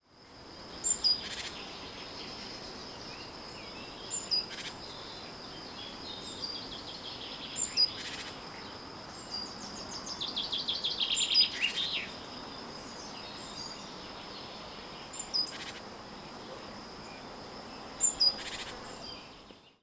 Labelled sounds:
Great Tit (Parus major)
- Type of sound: alarm call
- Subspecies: major
- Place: Andon, Alpes-Maritimes, Provence-Alpes-Côte d'Azur, France
- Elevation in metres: 1100
- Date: 2016-05-28 11:35
- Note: Same bird as XC327768